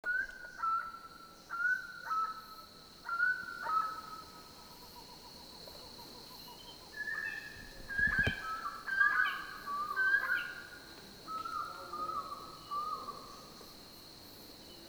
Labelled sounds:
Mount Cameroon Spurfowl (Pternistis camerunensis)
- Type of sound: song
- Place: Fako, Southwest, Cameroon
- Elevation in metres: 1800
- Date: 2016-11-12 18:13
- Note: Two individuals vocalizing. Habitat: mountain forest. No filtered